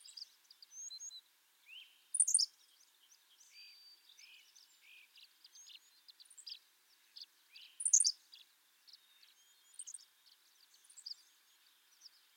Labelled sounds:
Henslow's Sparrow (Centronyx henslowii)
- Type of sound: song